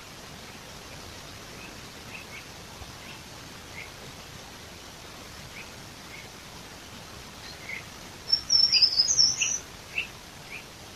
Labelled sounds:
Short-toed Treecreeper (Certhia brachydactyla)
- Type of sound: song